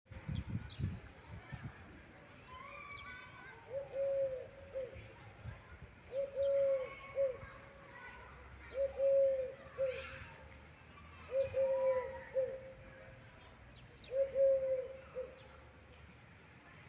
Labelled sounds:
Eurasian Collared Dove (Streptopelia decaocto)
- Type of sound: song
- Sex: male
- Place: Maxorata (near Corralejo), Las Palmas, Canarias, Spain
- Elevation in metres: 20
- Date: 2023-02-19 14:06
- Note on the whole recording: La tourterelle turque a elle aussi été introduite aux Canaries. Mâle chantant à l'ombre